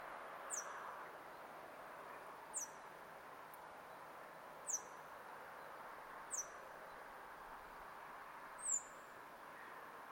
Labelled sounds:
Cirl Bunting (Emberiza cirlus)
- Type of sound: call
- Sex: male
- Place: Ninski Stanovi, Općina Nin, Zadarska županija, Croatia
- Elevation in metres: 30
- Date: 2019-08-18 08:00